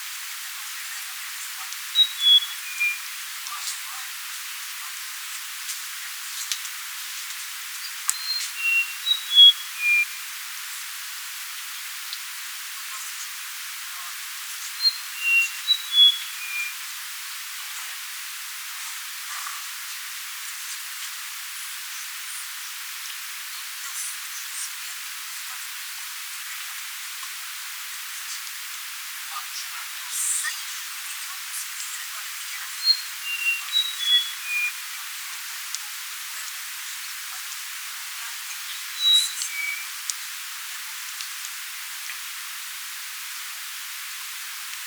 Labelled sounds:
Brown-throated Wattle-eye (Platysteira cyanea)
- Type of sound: song
- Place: Coagri, Quinhámel, Biombo, Guinea-Bissau
- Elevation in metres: 10
- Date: 2019-03-10